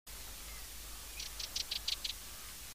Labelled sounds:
Sardinian Warbler (Curruca melanocephala)
- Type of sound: call
- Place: salinas de bonanza, sanlúcar de barrameda, cádiz, andalucía, Spain
- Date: 2016-08-07